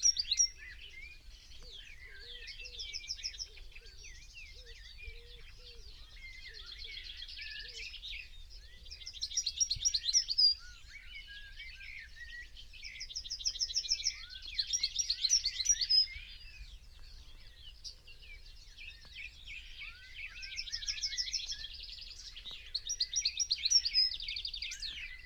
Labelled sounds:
European Goldfinch (Carduelis carduelis)
- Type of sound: song